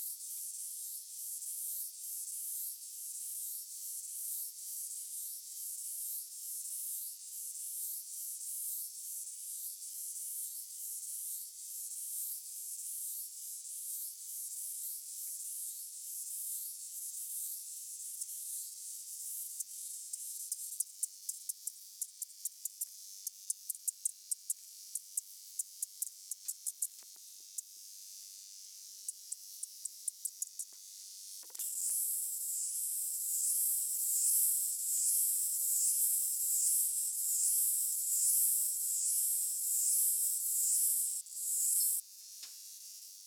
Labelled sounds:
Stripe-winged Grasshopper (Stenobothrus lineatus)